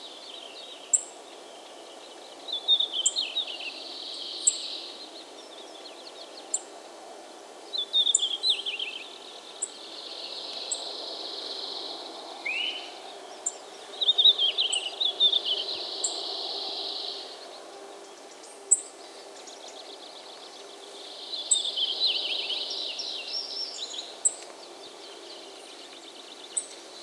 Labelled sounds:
Yellow-browed Bunting (Emberiza chrysophrys)
- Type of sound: call, flight call
- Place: Slyudyansky District, Irkutskaya oblast, Russian Federation
- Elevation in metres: 500
- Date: 2019-06-27 05:00